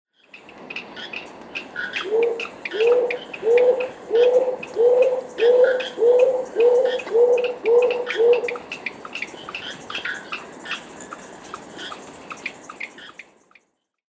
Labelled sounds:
Yellow-bibbed Fruit Dove (Ptilinopus solomonensis)
- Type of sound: song
- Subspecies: bistictus
- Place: Aiope headwaters, Kunua District, Autonomous Region of Bougainville, Papua New Guinea
- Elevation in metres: 1440
- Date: 2019-11-01 06:20